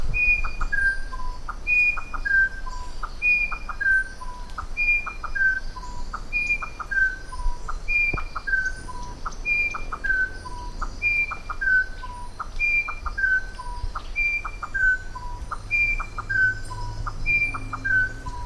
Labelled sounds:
Song Wren (Cyphorhinus phaeocephalus)
- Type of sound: song
- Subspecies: phaeocephalus
- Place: Buenaventura Reserve, El Oro, Ecuador
- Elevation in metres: 1200
- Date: 2012-08-05 12:00